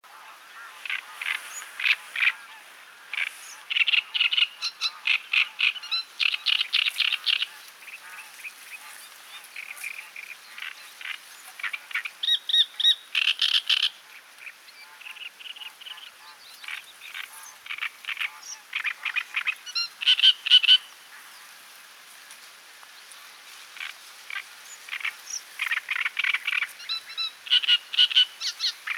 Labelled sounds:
Great Reed Warbler (Acrocephalus arundinaceus)
- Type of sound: song
- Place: D, OPR, Linum, Fischteiche, Germany
- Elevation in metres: 30
- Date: 2019-04-30 12:56